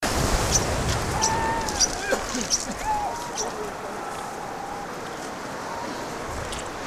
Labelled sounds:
South Georgia Pipit (Anthus antarcticus)
- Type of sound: flight call
- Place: Prion Island, South Georgia, Antarctica
- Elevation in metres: 0
- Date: 2013-04-08 11:00
- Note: Flying overhead